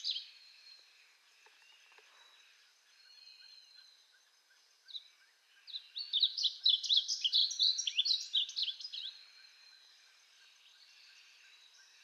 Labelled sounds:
Varied Bunting (Passerina versicolor)
- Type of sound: song